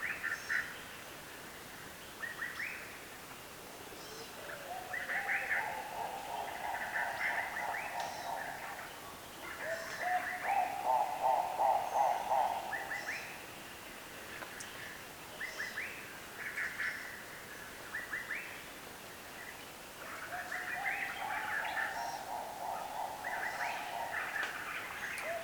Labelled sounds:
Livingstone's Turaco (Tauraco livingstonii)
- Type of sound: song